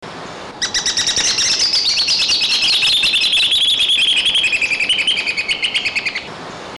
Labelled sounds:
Creamy-crested Spinetail (Cranioleuca albicapilla)
- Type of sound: duet, song
- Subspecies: albigula
- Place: Tambomachay - near Cusco city, Peru
- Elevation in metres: 3725
- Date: 2008-01-24 07:00
- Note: Duetting after playback